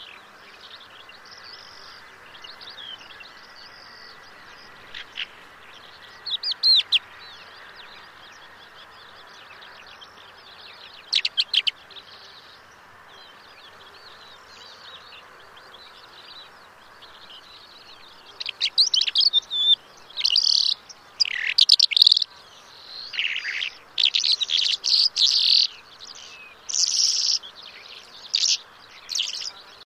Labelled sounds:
Calandra Lark (Melanocorypha calandra)
- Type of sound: song